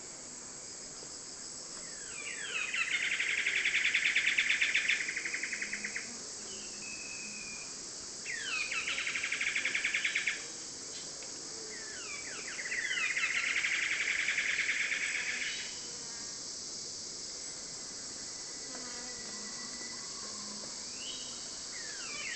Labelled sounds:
Common Paradise Kingfisher (Tanysiptera galatea)